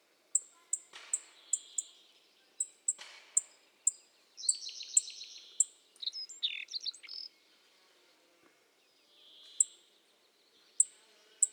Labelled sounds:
Black-faced Bunting (Emberiza spodocephala)
- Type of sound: call, flight call, subsong
- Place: Road to Teplie Ozera, Irkutsk Oblast, Russian Federation
- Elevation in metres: 480
- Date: 2019-06-20 05:00